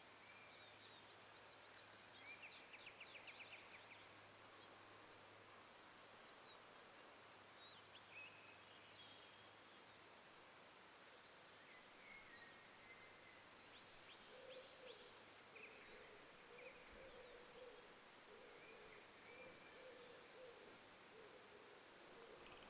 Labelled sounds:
Goldcrest (Regulus regulus)
- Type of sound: song